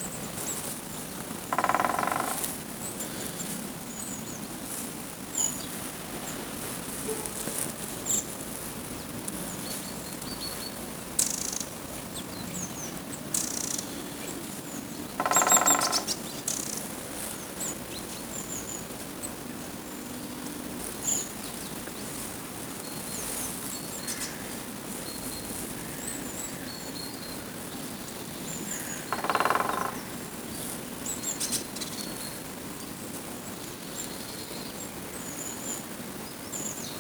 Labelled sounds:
Great Spotted Woodpecker (Dendrocopos major)
- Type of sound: drumming